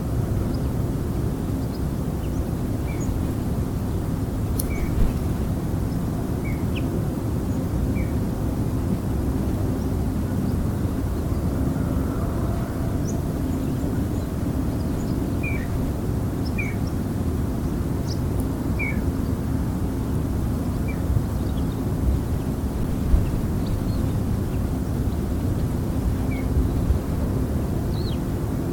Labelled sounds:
Eurasian Dotterel (Charadrius morinellus)
- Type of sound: flight call
- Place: Estreux, Nord, Hauts-de-France, France
- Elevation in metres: 70
- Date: 2019-10-14 11:30